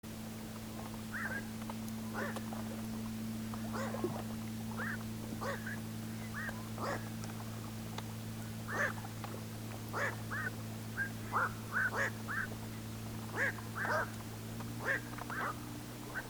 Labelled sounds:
Black-crowned Night Heron (Nycticorax nycticorax)
- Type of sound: nocturnal flight call
- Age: adult
- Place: Tonya Avangardnaya, Kamyzyaksky District, Astrakhan Oblast, Russian Federation
- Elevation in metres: -30
- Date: 2023-09-08 19:30